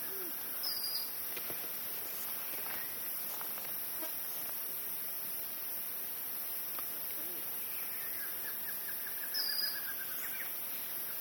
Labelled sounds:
Ochre-lored Flatbill (Tolmomyias flaviventris)
- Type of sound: song
- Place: Taquaral de Goiás, Taquaral de Goiás, Goiás, Brazil
- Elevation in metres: 750
- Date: 2022-01-19 10:32